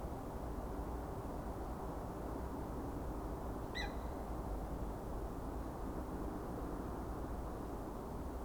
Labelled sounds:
Eurasian Coot (Fulica atra)
- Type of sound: nocturnal flight call
- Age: adult
- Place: Great Britain (near Huddersfield), West Yorkshire, England, United Kingdom
- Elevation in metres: 150
- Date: 2024-02-27 23:28